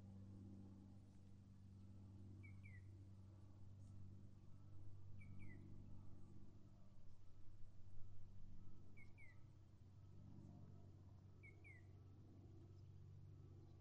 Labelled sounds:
Bolivian Antpitta (Grallaria cochabambae)
- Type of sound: call